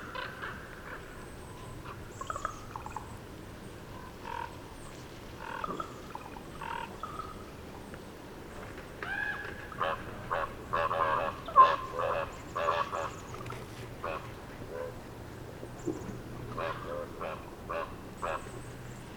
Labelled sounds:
Northern Raven (Corvus corax)
- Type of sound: call